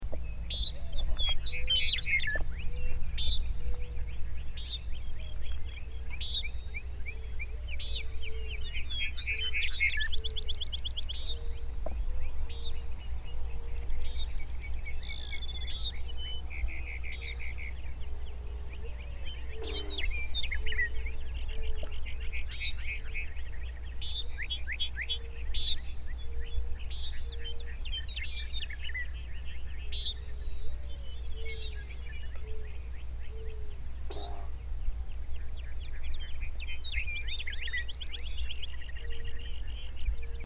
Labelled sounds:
Common Nighthawk (Chordeiles minor)
- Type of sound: song
- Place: CPER camp, Pawnee Grasslands, Weld County, Colorado, United States
- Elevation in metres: 1700
- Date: 2013-06-06 05:00